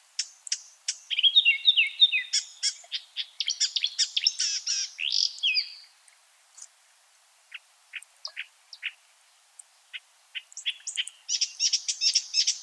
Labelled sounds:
Marsh Warbler (Acrocephalus palustris)
- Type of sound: song